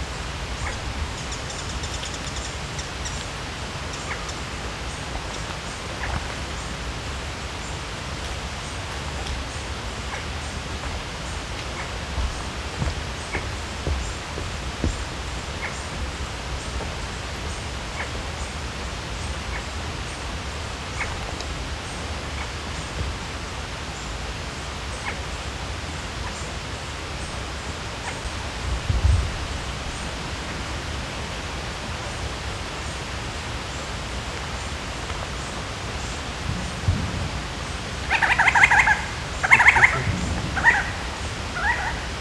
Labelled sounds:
Resplendent Quetzal (Pharomachrus mocinno)